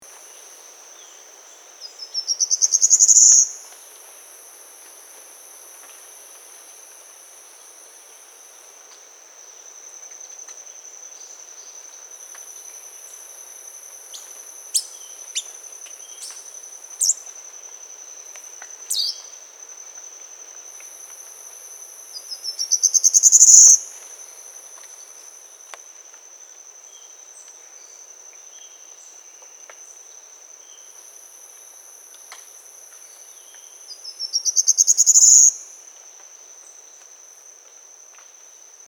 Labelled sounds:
Choco Warbler (Myiothlypis chlorophrys)
- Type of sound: song
- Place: Trail to the Rio Mira 4 km. west of Alto Tambo, Esmeraldas, Ecuador
- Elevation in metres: 600
- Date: 2008-01-20 07:35